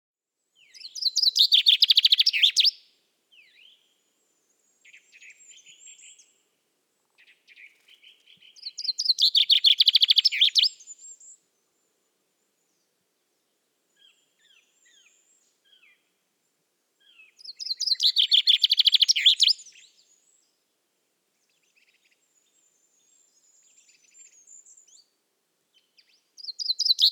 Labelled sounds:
Common Chaffinch (Fringilla coelebs)
- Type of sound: song
- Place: Escouloubre, Aude, Occitanie, France
- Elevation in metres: 1700
- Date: 2024-03-17 11:15